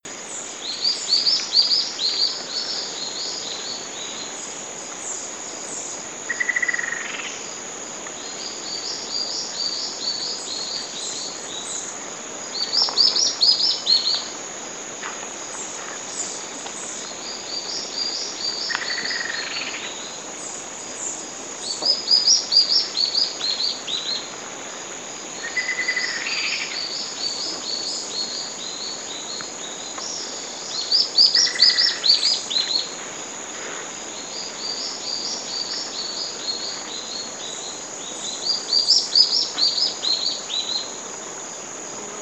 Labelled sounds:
Spot-backed Antbird (Hylophylax naevius)
- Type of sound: song
- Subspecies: theresae
- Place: Miazi, Zamora-Chinchipe, Ecuador
- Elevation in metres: 940
- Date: 2011-08-14 10:15
- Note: Two birds natural voc. Along the road in good forest